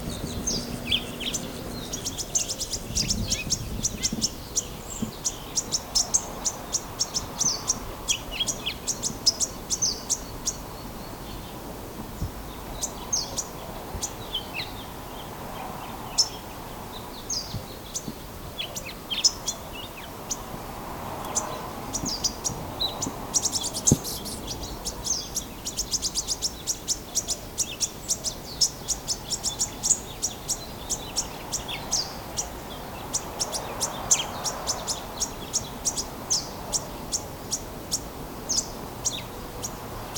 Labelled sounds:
Lucy's Warbler (Leiothlypis luciae)